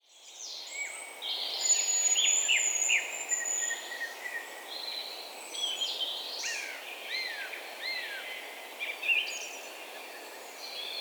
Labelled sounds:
Hazel Grouse (Tetrastes bonasia)
- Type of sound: song
- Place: Sipoonkorpi, Sipoo, Uusimaa, Finland
- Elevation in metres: 40
- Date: 2021-04-30 06:00